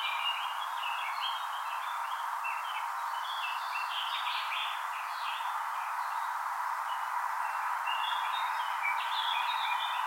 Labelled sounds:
Eurasian Blackcap (Sylvia atricapilla)
- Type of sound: song